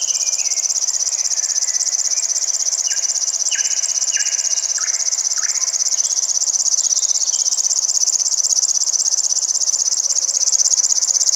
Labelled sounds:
River Warbler (Locustella fluviatilis)
- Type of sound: song